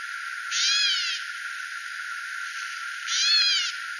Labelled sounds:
Grey Catbird (Dumetella carolinensis)
- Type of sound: call
- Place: Lebanon State Forest, Burlington County, New Jersey, United States
- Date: 1990-08-11